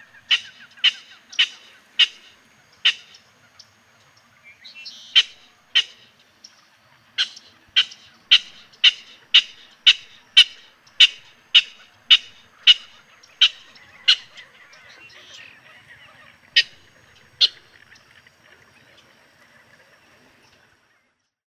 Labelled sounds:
King Rail (Rallus elegans)
- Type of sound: call